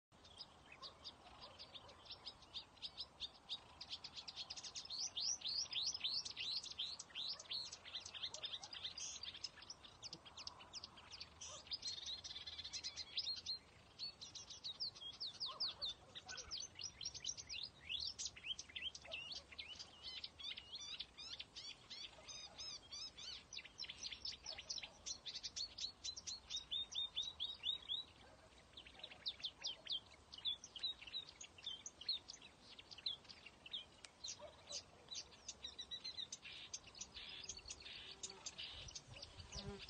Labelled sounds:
Marsh Warbler (Acrocephalus palustris)
- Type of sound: song
- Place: Strängnäs Municipality, Södermanlands län, Sweden
- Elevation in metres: 10
- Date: 2018-06-16 14:45